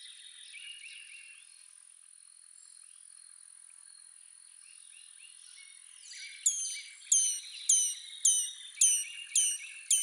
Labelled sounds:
Violet-crowned Hummingbird (Leucolia violiceps)
- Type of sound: song